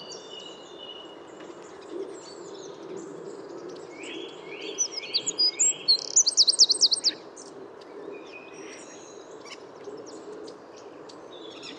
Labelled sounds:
Eurasian Wren (Troglodytes troglodytes)
- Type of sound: song